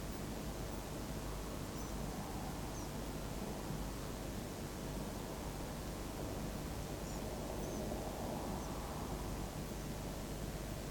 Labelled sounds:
Tree Pipit (Anthus trivialis)
- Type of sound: nocturnal flight call
- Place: Moeskroen, Henegouwen, Waals Gewest, Belgium
- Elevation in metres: 40
- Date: 2020-08-16 04:00